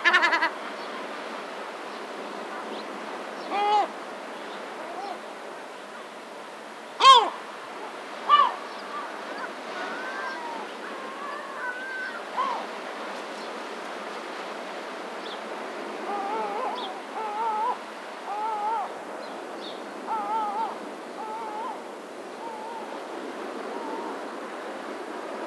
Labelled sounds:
Yellow-legged Gull (Larus michahellis)
- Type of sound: call